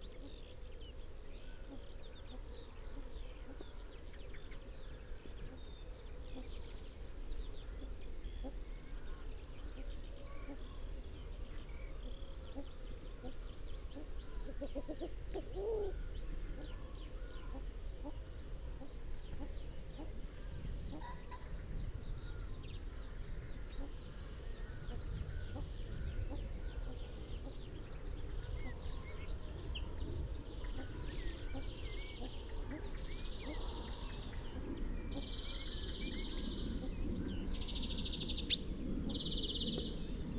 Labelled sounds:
Common Pheasant (Phasianus colchicus)
- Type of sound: call